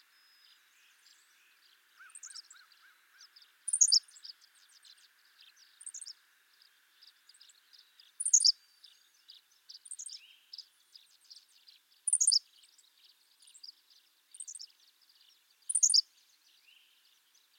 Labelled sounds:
Henslow's Sparrow (Centronyx henslowii)
- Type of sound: song